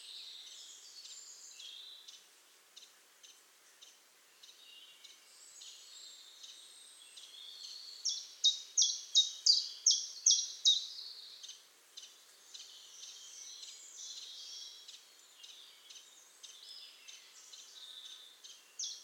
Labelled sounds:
Common Chiffchaff (Phylloscopus collybita)
- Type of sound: song